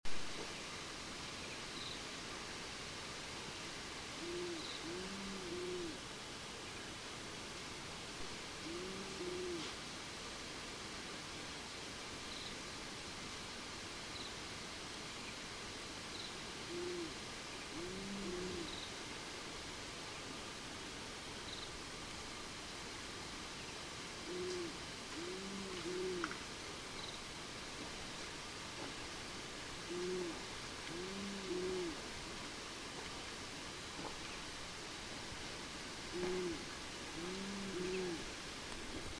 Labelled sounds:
Brown Fish Owl (Ketupa zeylonensis)
- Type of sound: call
- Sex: female, male
- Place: Asundrali, Junagadh, Gujarat, India
- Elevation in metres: 110
- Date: 2016-01-05 05:30